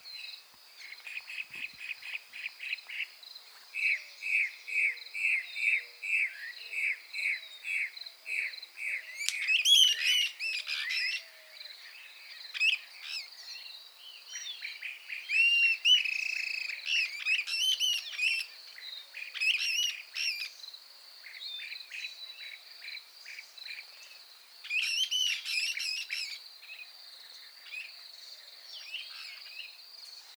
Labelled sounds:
Dusky-capped Flycatcher (Myiarchus tuberculifer)
- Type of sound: call